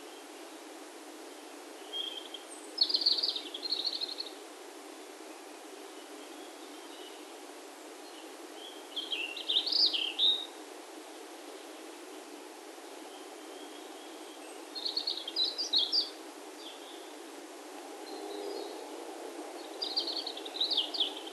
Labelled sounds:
European Robin (Erithacus rubecula)
- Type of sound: song